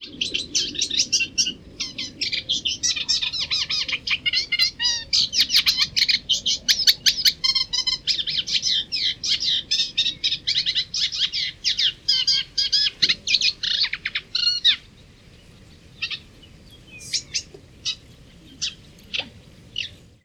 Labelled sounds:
Eurasian Reed Warbler (Acrocephalus scirpaceus)
- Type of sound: call, song
- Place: Massarosa (near Al Sasso), Provincia di Lucca, Toscana, Italy
- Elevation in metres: 0
- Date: 2019-05-11 14:32